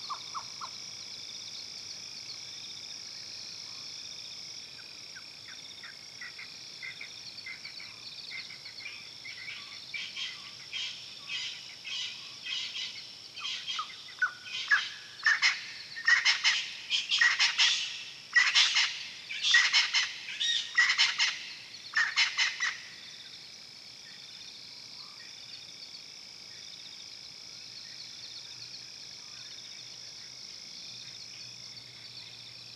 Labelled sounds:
Natal Spurfowl (Pternistis natalensis)
- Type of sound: song